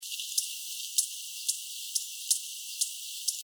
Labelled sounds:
White-tailed Goldenthroat (Polytmus guainumbi)
- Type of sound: call
- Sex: female
- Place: Finca San Jorge, Morelia/Caquetá, Colombia
- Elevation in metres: 240
- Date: 2021-05-15 11:00
- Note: poco frecuente la localidad